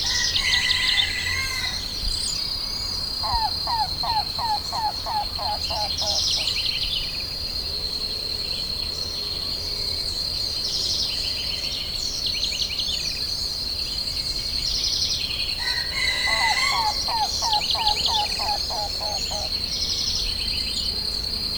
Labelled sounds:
Dark-billed Cuckoo (Coccyzus melacoryphus)
- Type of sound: call